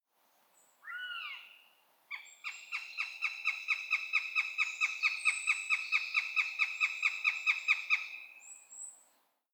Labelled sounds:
Northern Goshawk (Accipiter gentilis)
- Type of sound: call
- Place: Kreisfreie Stadt Frankfurt am Main (near Frankfurt), Darmstadt, Hessen, Germany
- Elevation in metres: 140
- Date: 2022-10-16 09:30